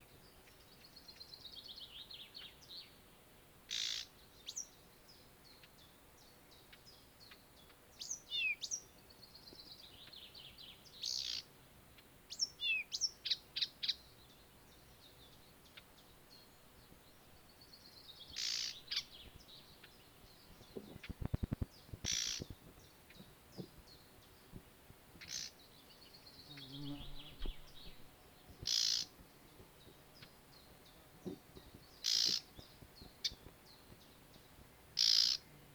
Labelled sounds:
Blyth's Reed Warbler (Acrocephalus dumetorum)
- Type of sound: song
- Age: adult
- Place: Bashkino, Alexandrovsky District, Vladimirskaya oblast', Russian Federation
- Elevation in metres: 190
- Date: 2011-06-09 07:15